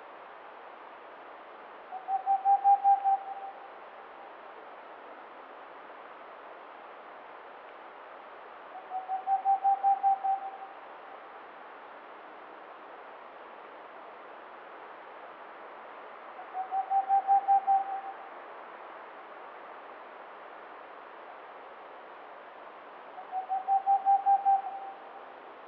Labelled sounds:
Boreal Owl (Aegolius funereus)
- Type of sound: song